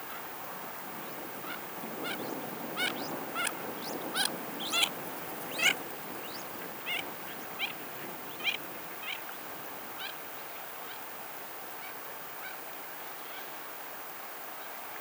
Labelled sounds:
Mandarin Duck (Aix galericulata)
- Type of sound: flight call, nocturnal flight call
- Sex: female, male
- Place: Gif-sur-Yvette, Essonne, Île-de-France, France
- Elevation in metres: 70
- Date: 2020-03-01 19:30